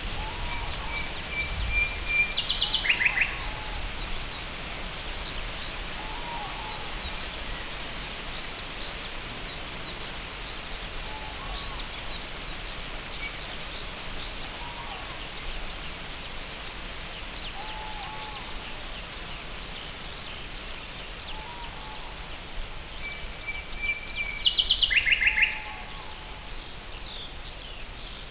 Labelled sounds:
Thrush Nightingale (Luscinia luscinia)
- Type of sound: song